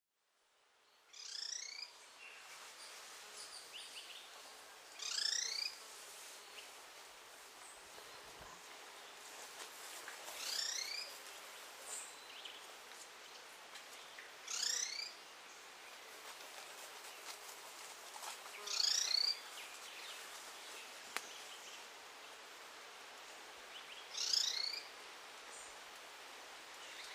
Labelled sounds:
Rufous-breasted Wren (Pheugopedius rutilus)
- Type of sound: call, song
- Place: Caripe-Las Margaritas, Venezuela
- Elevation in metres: 1300
- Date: 2007-02-19 06:00
- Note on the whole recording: Includes unique ´finger-on-comb´call first